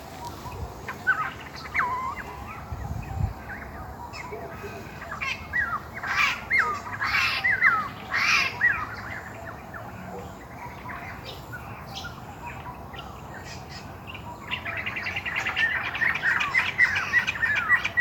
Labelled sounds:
Little Friarbird (Philemon citreogularis)
- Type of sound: song
- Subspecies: sordidus
- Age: adult
- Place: Charles Darwin University, Darwin Municipality, Northern Territory, Australia
- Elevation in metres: 10
- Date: 2021-06-27 07:39